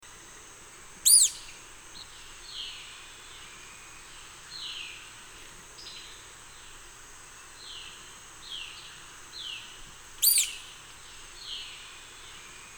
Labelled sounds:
Orange-eyed Flatbill (Tolmomyias traylori)
- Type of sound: call
- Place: Yasuní Research Station, Parque Nacional Yasuní, Orellana, Ecuador
- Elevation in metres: 250
- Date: 2011-01-09 14:30